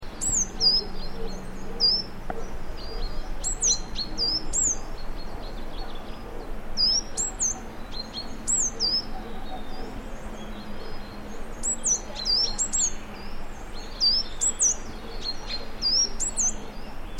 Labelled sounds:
Coal Tit (Periparus ater)
- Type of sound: call
- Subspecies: vieirae
- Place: Sisalde, Ames, A Coruña, Galicia, Spain
- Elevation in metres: 30
- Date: 2021-02-22 06:00